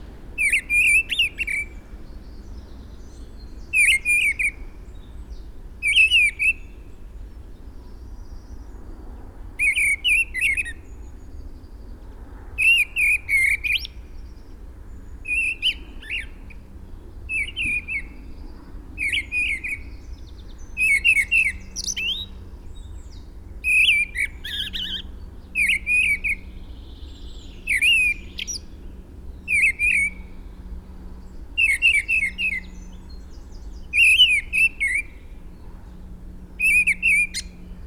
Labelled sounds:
Mistle Thrush (Turdus viscivorus)
- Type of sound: song